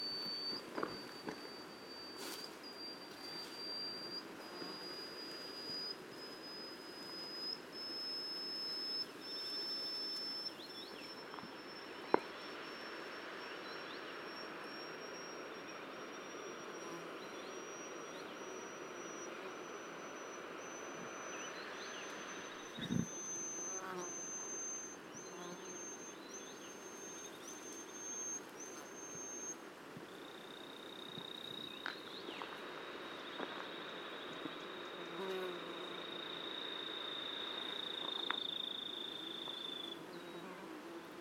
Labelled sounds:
Yellow-bellied Bush Warbler (Horornis acanthizoides)
- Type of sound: song
- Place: Yakou, Taiwan
- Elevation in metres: 2900
- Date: 2021-03-19 13:00